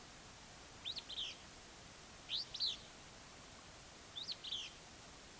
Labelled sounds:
Willow Flycatcher (Empidonax traillii)
- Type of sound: song
- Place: Panamint, Inyo County, California, United States
- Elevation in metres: 1000
- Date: 2021-06-07 06:00
- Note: Suspected migrant, unknown if extimus or brewsteri, but voice suggests brewsteri